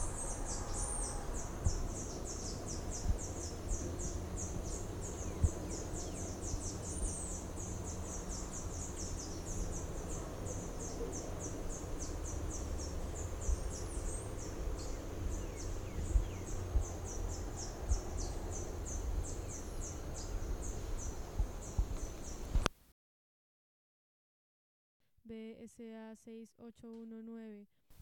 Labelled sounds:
Black-headed Brushfinch (Arremon atricapillus)